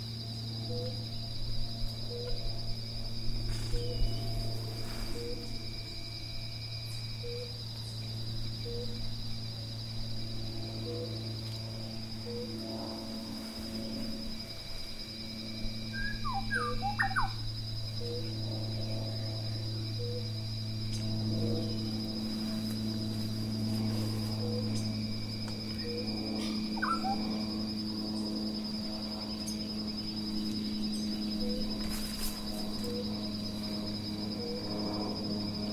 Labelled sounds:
Black-bellied Wren (Pheugopedius fasciatoventris)